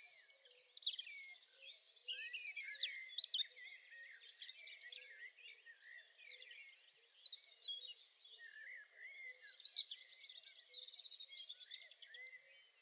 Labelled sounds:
Tree Pipit (Anthus trivialis)
- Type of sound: alarm call